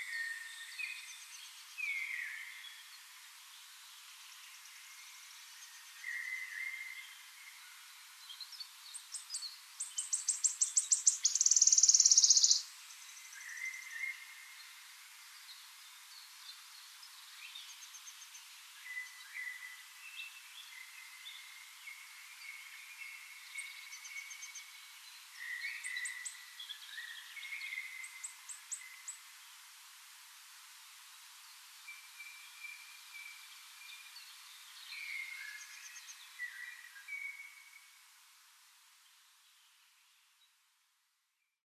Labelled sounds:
Wood Warbler (Phylloscopus sibilatrix)
- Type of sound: song